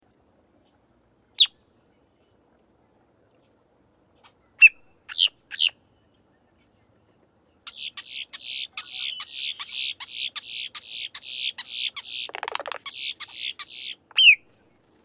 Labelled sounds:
Boat-tailed Grackle (Quiscalus major)
- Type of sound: call, flight call, song
- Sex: male
- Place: Peacocks Pocket Road, Merritt Island National Wildlife Refuge, Florida, United States
- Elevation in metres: 0
- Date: 2014-03-06 07:47